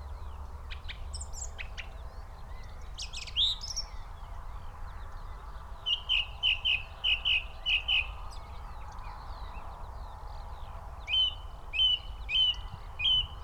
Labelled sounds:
Song Thrush (Turdus philomelos)
- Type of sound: song